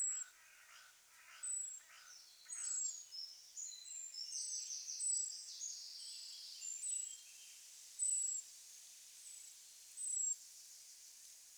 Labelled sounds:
Eurasian Treecreeper (Certhia familiaris)
- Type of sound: call